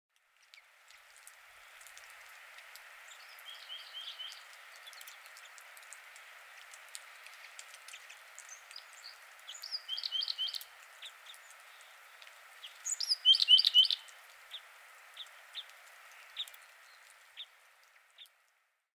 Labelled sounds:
Red Crossbill (Loxia curvirostra)
- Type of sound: flight song